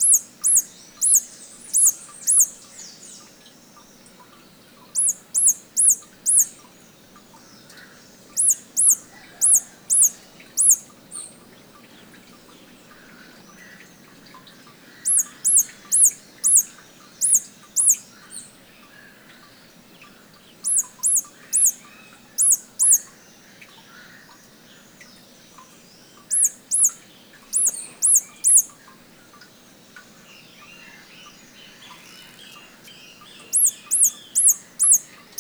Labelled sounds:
Plain-bellied Emerald (Chrysuronia leucogaster)
- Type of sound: canto